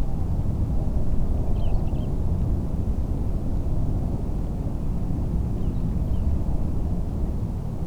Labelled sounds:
Woodlark (Lullula arborea)
- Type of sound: nocturnal flight call
- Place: Fléron, Liège, Wallonie, Belgium
- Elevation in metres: 200
- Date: 2023-10-23 01:53